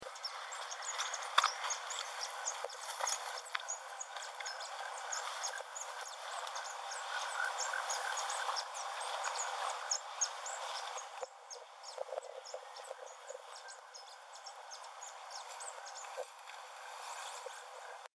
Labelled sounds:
Plushcap (Catamblyrhynchus diadema)
- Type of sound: song
- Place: PNN Chingaza, San Fransisco, La Calera, Cundinamarca, Colombia
- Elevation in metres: 2700
- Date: 2014-09-16 06:30